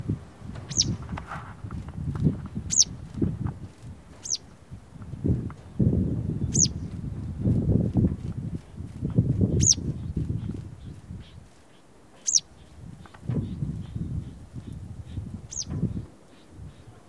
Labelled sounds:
Citrine Wagtail (Motacilla citreola)
- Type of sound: call, flight call
- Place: Km143 N, Labitnangi, Priuralsky District, Yamalo-Nenets Autonomous Okrug, Russian Federation
- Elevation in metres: 60
- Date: 2015-06-12 08:30